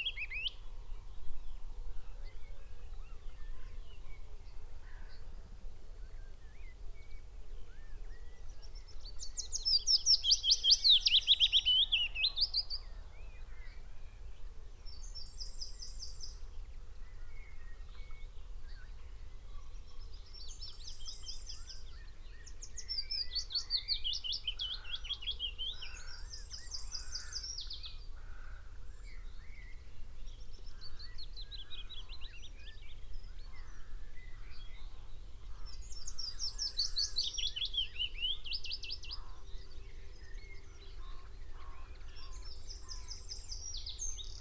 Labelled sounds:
Willow Warbler (Phylloscopus trochilus)
- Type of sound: song